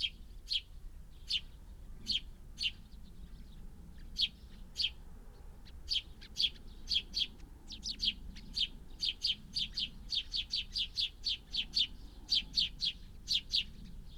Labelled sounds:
Eurasian Tree Sparrow (Passer montanus)